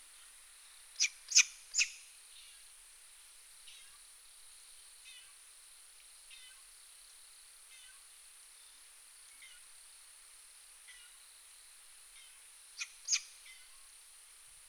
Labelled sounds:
Tawny Owl (Strix aluco)
- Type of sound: call
- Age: juvenile
- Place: Galez, Hautes-Pyrénées, Occitanie, France
- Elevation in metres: 460
- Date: 2020-07-20 22:08